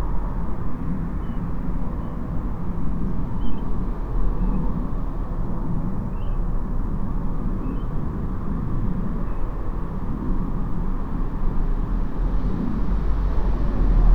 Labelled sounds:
European Golden Plover (Pluvialis apricaria)
- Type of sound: nocturnal flight call
- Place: Rosslare Harbour, Wexford, County Wexford, Ireland
- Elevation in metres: 20
- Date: 2022-11-04 21:00
- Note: Caught on nocmig recording